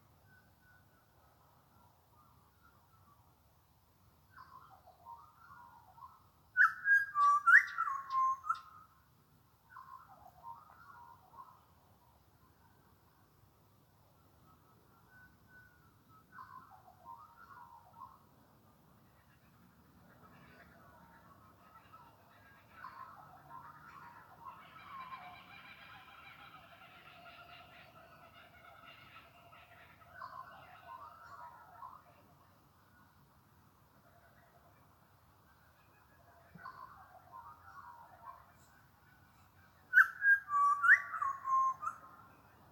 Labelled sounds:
Pied Butcherbird (Cracticus nigrogularis)
- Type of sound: call